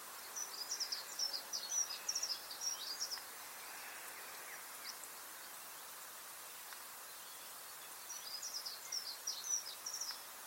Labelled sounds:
Willow Warbler (Phylloscopus trochilus)
- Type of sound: song